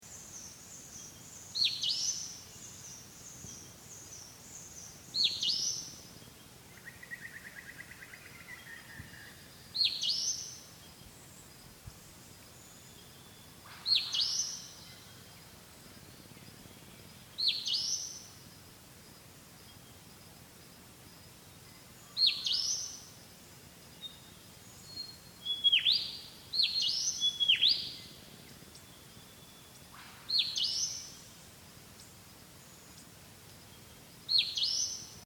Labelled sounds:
Eastern Bristlebird (Dasyornis brachypterus)
- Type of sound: Call
- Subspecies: brachypterus
- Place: Bellawongarah, NSW, Australia
- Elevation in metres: 420
- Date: 2011-12-21 12:00
- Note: IUCN Endangered